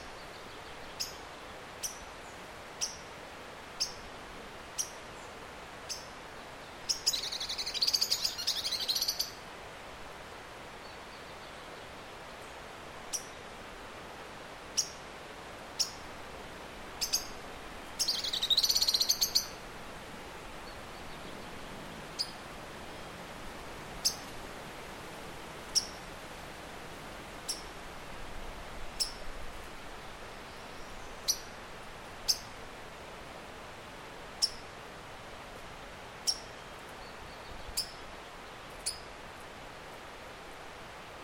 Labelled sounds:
Rufous-breasted Leaftosser (Sclerurus scansor)